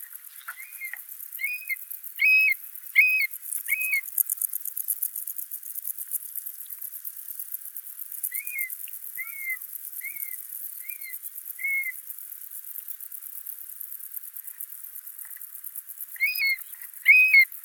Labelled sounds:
Long-legged Buzzard (Buteo rufinus)
- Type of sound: call
- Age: juvenile
- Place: Somova, Comuna Somova, Județul Tulcea, Romania
- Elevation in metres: 100
- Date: 2014-06-22 11:00